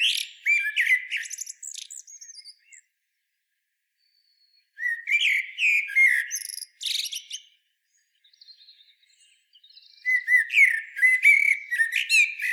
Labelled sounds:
Common Blackbird (Turdus merula)
- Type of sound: song